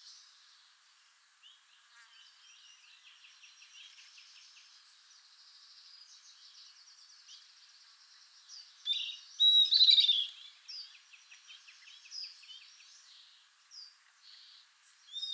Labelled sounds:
Northern Beardless Tyrannulet (Camptostoma imberbe)